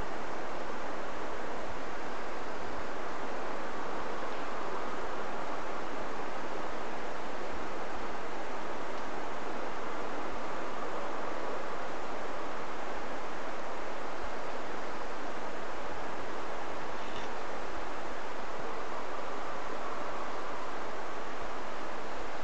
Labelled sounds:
Olive-striped Flycatcher (Mionectes olivaceus)
- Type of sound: song